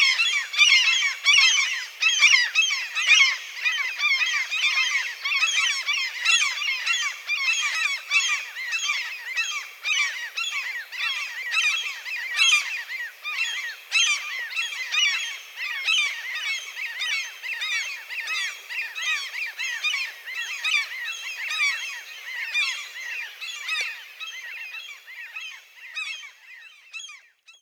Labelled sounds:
Common Gull (Larus canus)